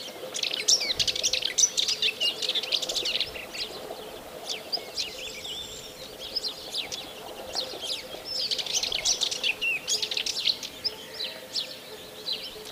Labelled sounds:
Eastern Subalpine Warbler (Curruca cantillans)
- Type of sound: song